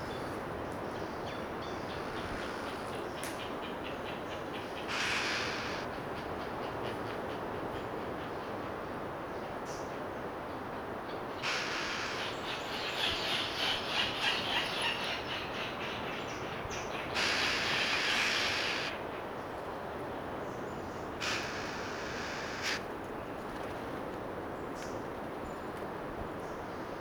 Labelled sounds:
Seychelles Magpie-Robin (Copsychus sechellarum)
- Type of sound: call